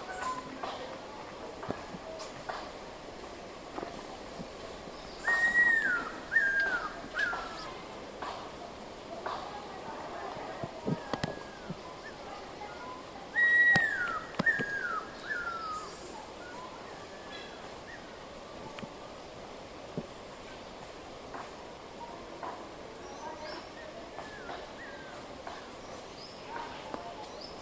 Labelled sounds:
Cuckoo Roller (Leptosomus discolor)
- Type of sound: call